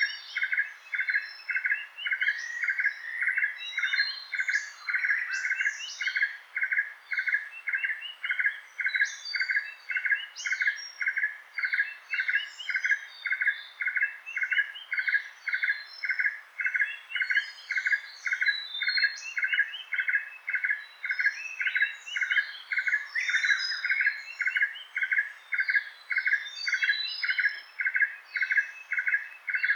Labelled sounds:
Blue-eared Barbet (Psilopogon duvaucelii)
- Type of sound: song